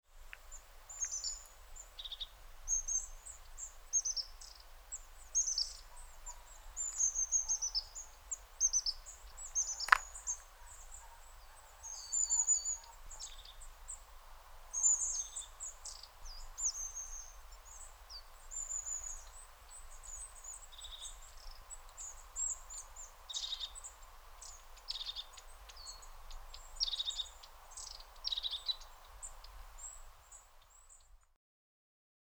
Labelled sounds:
European Crested Tit (Lophophanes cristatus)
- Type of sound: call
- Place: Gmina Lipowiec Kościelny, mławski, mazowieckie, Poland
- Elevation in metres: 150
- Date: 2017-01-23 10:30